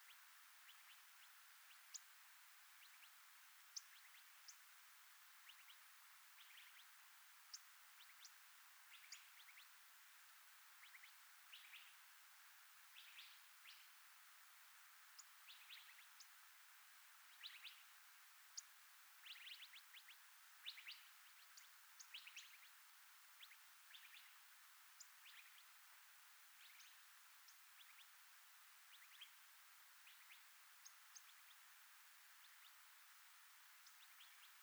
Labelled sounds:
Curve-billed Thrasher (Toxostoma curvirostre)